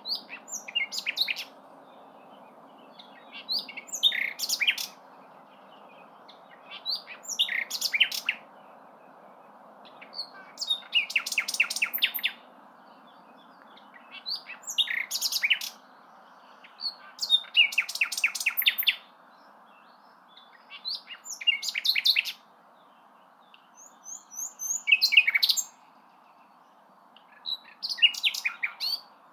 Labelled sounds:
Common Nightingale (Luscinia megarhynchos)